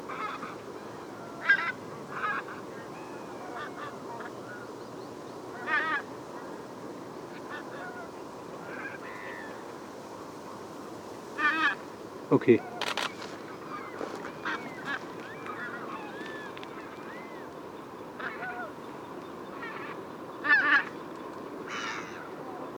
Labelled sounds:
Greater White-fronted Goose (Anser albifrons)
- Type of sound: call
- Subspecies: albifrons
- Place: Grossteich Torgau, Sachsen, Germany
- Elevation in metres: 84
- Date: 2012-11-10
- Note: 2 AD, 2 JUV - the recording is intended to convey the impression of distant birds -